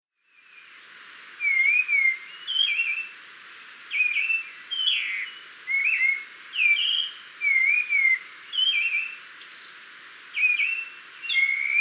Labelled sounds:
Pale-vented Thrush (Turdus obsoletus)
- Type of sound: song
- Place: Tapantí NP, Cartago, Costa Rica
- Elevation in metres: 1250
- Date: 2010-03-16 15:35